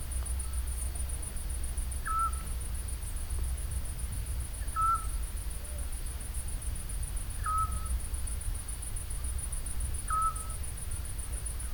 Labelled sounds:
Eurasian Scops Owl (Otus scops)
- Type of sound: song
- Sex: male
- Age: adult
- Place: Atessa, Provincia di Chieti, Abruzzo, Italy
- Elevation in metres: 240
- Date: 2023-08-07 22:20